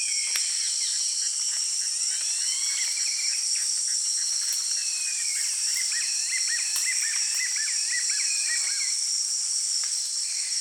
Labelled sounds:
Strong-billed Woodcreeper (Xiphocolaptes promeropirhynchus)